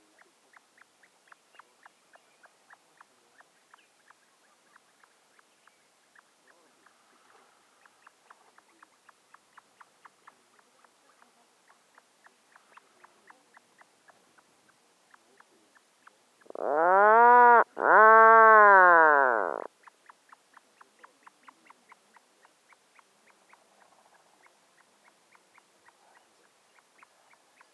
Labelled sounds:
Atlantic Puffin (Fratercula arctica)